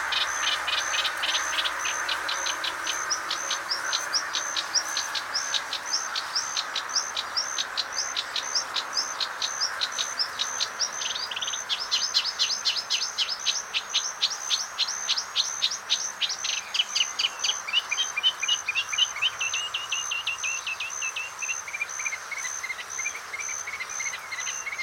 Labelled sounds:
African Reed Warbler (Acrocephalus baeticatus)
- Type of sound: song